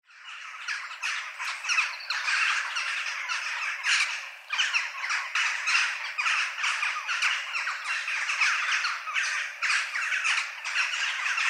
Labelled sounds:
Western Jackdaw (Coloeus monedula)
- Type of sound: call
- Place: Clingendael Duinbos, Wassenaar, ZH, Netherlands
- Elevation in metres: 1
- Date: 2014-02-21 06:20